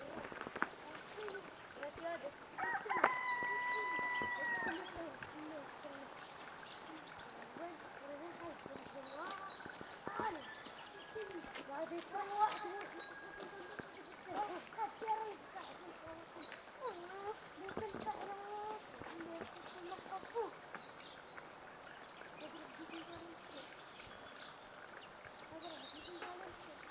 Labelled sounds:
African Blue Tit (Cyanistes teneriffae)
- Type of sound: call
- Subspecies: ultramarinus
- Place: Oukaimeden, Al Haouz, Marrakesh-Safi, Morocco
- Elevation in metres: 2600
- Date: 2022-03-04 09:00